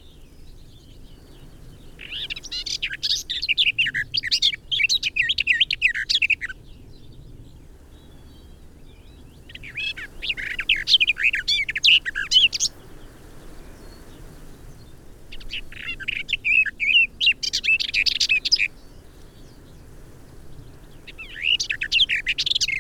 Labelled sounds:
Garden Warbler (Sylvia borin)
- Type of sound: song